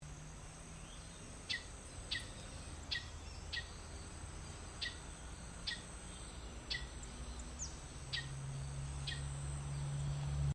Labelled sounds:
Northern Fantail (Rhipidura rufiventris)
- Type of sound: call
- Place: Bentley Park, Cairns Regional, Queensland, Australia
- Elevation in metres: 50
- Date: 2017-06-24 13:30